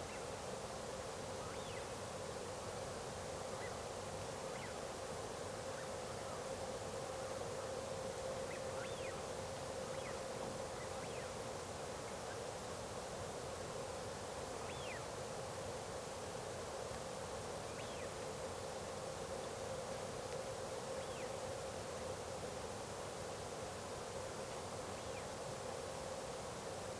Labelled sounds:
Eurasian Wigeon (Mareca penelope)
- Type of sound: nocturnal flight call